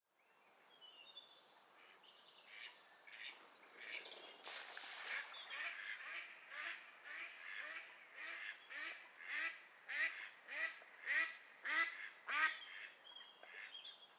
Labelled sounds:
Mallard (Anas platyrhynchos)
- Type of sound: call
- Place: Sheffield District (near Sheffield), South Yorkshire, England, United Kingdom
- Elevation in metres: 110
- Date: 2019-03-01 08:00
- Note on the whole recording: Wide stereo 120 degrees. HP filter